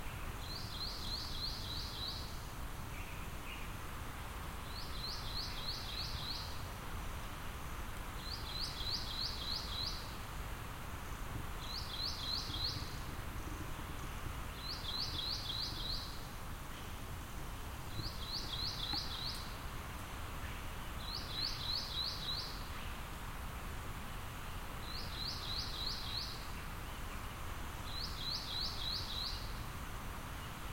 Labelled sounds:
Rufous-crowned Greenlet (Hylophilus poicilotis)
- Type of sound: song
- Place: Parque do Zizo, Sao Paulo State, Brazil
- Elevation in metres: 700
- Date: 2005-11-28 07:10
- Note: montane rainforest